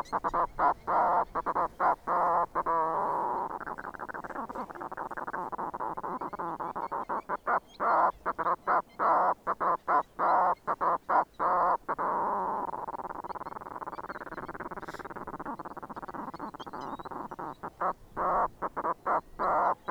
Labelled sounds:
Slender-billed Prion (Pachyptila belcheri)
- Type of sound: song